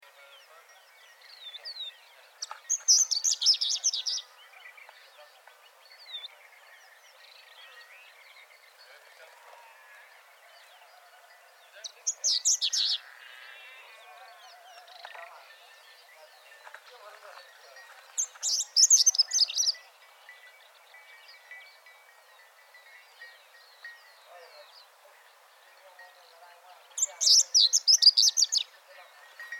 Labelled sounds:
Foxy Lark (Calendulauda alopex)
- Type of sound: song
- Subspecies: intercedens
- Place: Icross-Elangata Wuas Rd., Kajiado County, Kenya
- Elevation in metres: 1500
- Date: 2016-11-04 13:20